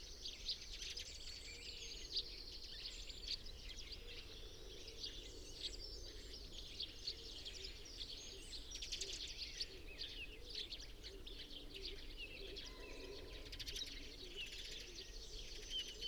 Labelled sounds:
Eurasian Tree Sparrow (Passer montanus)
- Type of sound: call